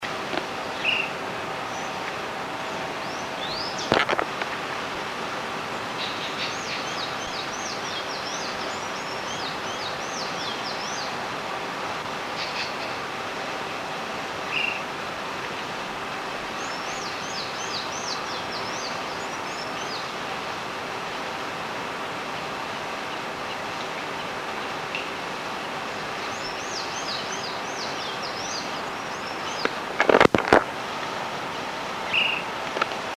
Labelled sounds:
Short-crested Flycatcher (Myiarchus ferox)
- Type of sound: call
- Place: Angra dos Reis. Rio Florestão, Brazil
- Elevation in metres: 10
- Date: 1996-10-17 18:30
- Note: In mangroves